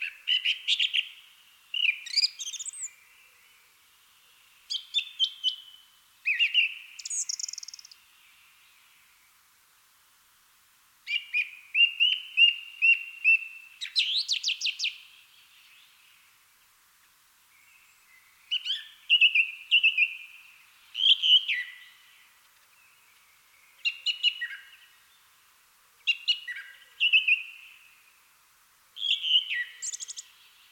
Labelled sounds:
Song Thrush (Turdus philomelos)
- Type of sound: song